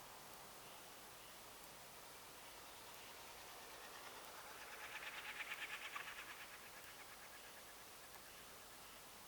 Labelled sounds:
Corn Crake (Crex crex)
- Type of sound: wing beats
- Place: Hov, Uppsala, Uppsala län, Sweden
- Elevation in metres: 30
- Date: 2020-05-28 00:39
- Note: 10 wb/s